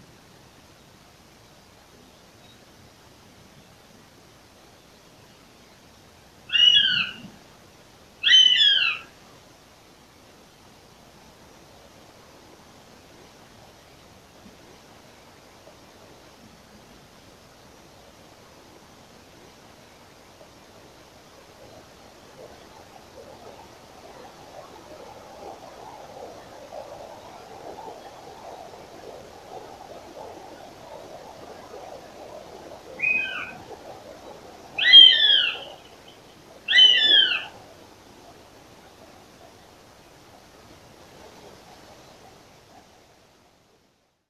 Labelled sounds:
Northern Goshawk (Accipiter gentilis)
- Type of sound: begging call